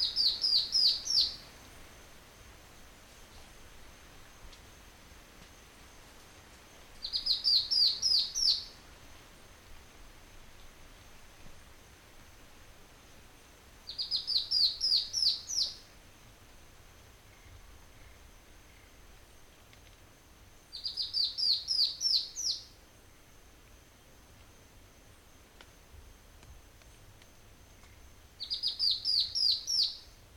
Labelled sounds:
Black-throated Antbird (Myrmophylax atrothorax)